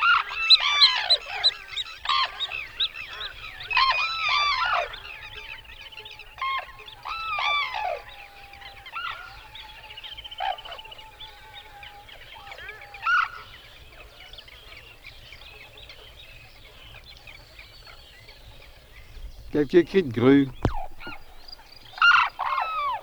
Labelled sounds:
Sarus Crane (Antigone antigone)
- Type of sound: call